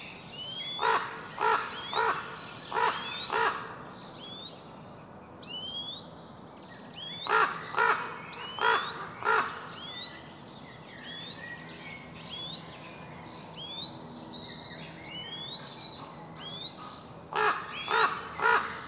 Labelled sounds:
Northern Raven (Corvus corax)
- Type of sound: call
- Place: Kreisfreie Stadt Frankfurt am Main (near Frankfurt am Main), Darmstadt, Hessen, Germany
- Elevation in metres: 150
- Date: 2021-05-07 20:00